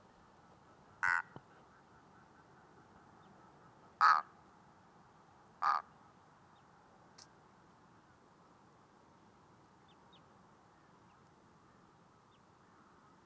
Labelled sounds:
Red-throated Loon (Gavia stellata)